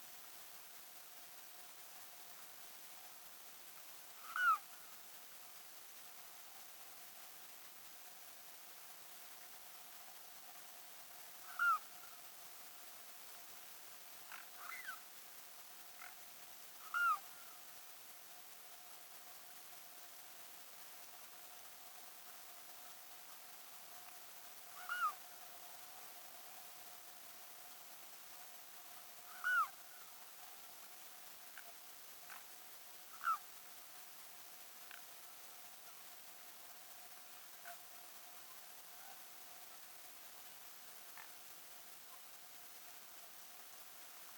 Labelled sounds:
Mute Swan (Cygnus olor)
- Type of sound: call